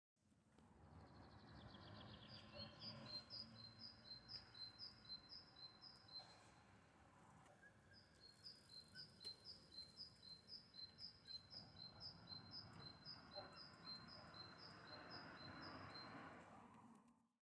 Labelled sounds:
Great Tit (Parus major)
- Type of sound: song
- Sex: male
- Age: adult
- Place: Cossato P.za Perotti (Scuola Materna) (near Cossato), Provincia di Biella, Piemonte, Italy
- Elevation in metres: 260
- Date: 2023-04-24 12:30